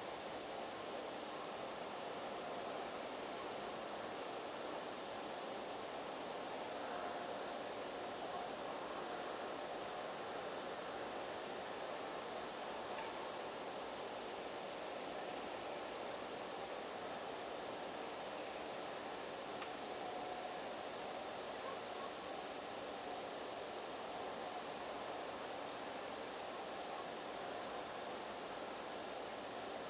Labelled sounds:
Ortolan Bunting (Emberiza hortulana)
- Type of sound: nocturnal flight call